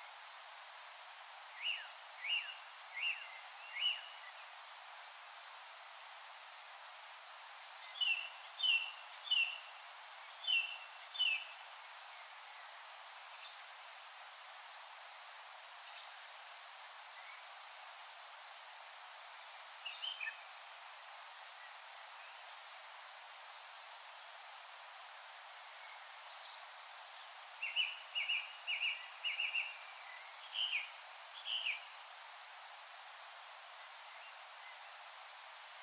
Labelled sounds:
Song Thrush (Turdus philomelos)
- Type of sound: song